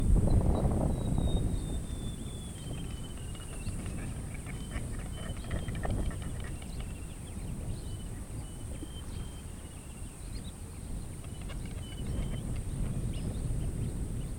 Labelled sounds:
Little Black Cormorant (Phalacrocorax sulcirostris)
- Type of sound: call
- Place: Mangrove Rehabilitation Project, Bipolo, Timor, Indonesia
- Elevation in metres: 5
- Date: 2011-12-03 11:10
- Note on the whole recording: resting flock flushed; repositioned in tree for safety; calls emitted when flying birds tried to position into established roosting loci